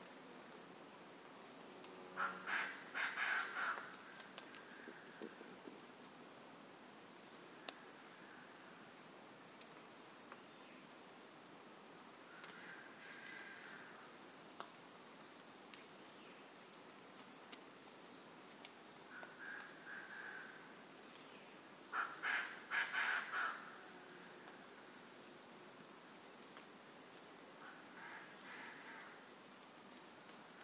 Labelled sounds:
Koklass Pheasant (Pucrasia macrolopha)
- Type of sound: song